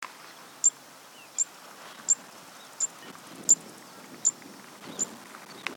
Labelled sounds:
Zitting Cisticola (Cisticola juncidis)
- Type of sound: song
- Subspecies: terrestris
- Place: Benfontijn Gamereserve, Lejweleputswa, Free State, South Africa
- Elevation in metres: 1200
- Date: 2013-01-18